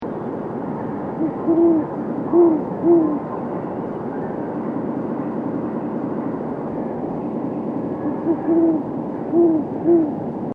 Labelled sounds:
Great Horned Owl (Bubo virginianus)
- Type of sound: song
- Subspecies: mayensis
- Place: Quintana Roo, Mexico
- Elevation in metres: 10
- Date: 2012-12-24 06:00
- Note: One of a pair present